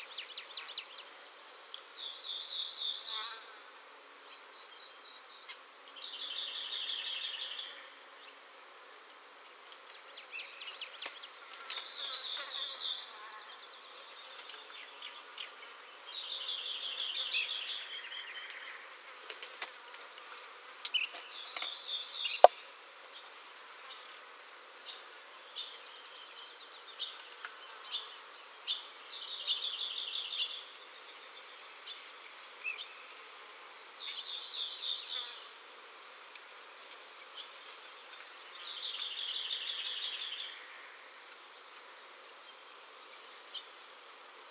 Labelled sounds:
Rock Wren (Salpinctes obsoletus)
- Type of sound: song